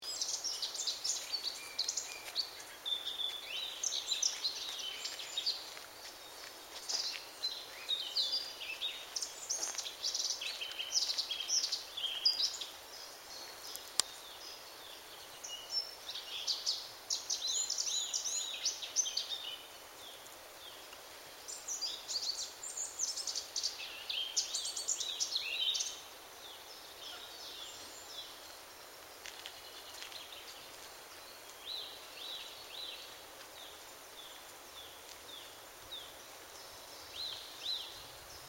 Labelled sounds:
Eurasian Blackcap (Sylvia atricapilla)
- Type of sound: song
- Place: Biganos, Gironde, Aquitaine, France
- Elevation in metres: 10